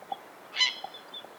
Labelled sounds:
Grey Heron (Ardea cinerea)
- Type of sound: flight call
- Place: Gmina Podegrodzie (near Rogi), nowosądecki, Małopolskie, Poland
- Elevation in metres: 300
- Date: 2021-06-27 06:30